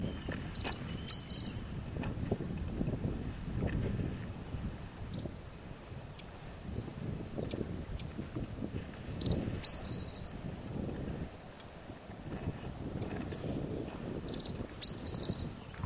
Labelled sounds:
Brown Accentor (Prunella fulvescens)
- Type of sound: nocturnal flight call, song
- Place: Bayandalai, Ömnögovi, Mongolia
- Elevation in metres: 2100
- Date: 2017-05-22 09:00